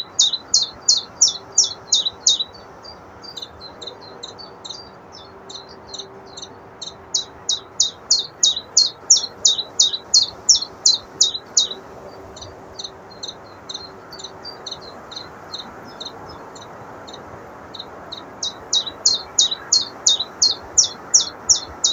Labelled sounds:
Common Chiffchaff (Phylloscopus collybita)
- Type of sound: song